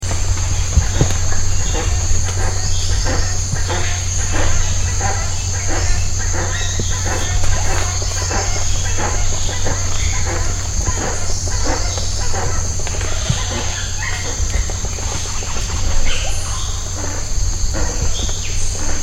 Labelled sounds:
Spix's Guan (Penelope jacquacu)
- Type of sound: call
- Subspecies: jacquacu
- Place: Sani lodge, Napo, Ecuador
- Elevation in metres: 200
- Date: 2009-07-08 8:50
- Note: Two birds present